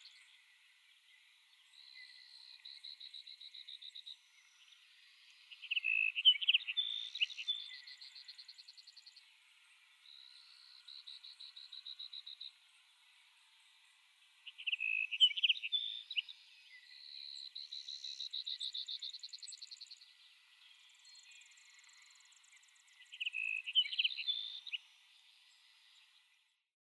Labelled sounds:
Sagebrush Sparrow (Artemisiospiza nevadensis)
- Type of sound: song